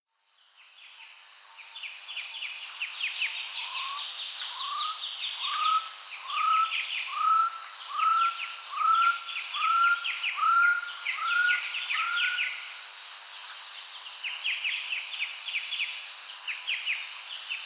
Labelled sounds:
Malayan Partridge (Arborophila campbelli)
- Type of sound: song
- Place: Fraser's Hill, Pahang, Malaysia
- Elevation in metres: 1220
- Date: 1988-02-14 10:00